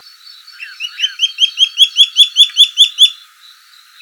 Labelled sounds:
Gabar Goshawk (Micronisus gabar)
- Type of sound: call
- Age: juvenile
- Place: City of Matlosana (near Klerksdorp), Southern DC, North West, South Africa
- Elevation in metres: 1300
- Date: 2020-11-25 17:00
- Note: Calling from large Poplar tree in garden of farmhouse